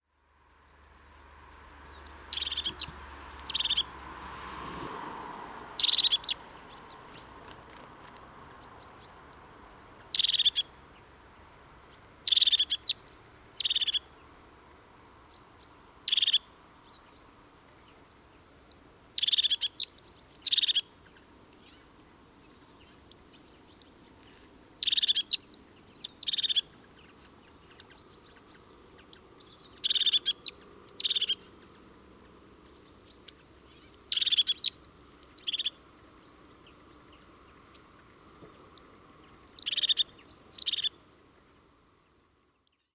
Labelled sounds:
European Crested Tit (Lophophanes cristatus)
- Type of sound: alarm call
- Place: Parco Naturale Regionale della Lessinia, Verona, Veneto, Italy
- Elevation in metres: 1400
- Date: 2018-01-06 08:00